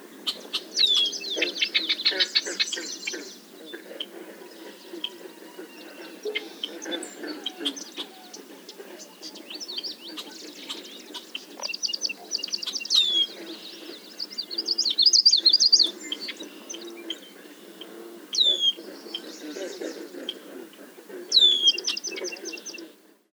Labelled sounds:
Red-winged Blackbird (Agelaius phoeniceus)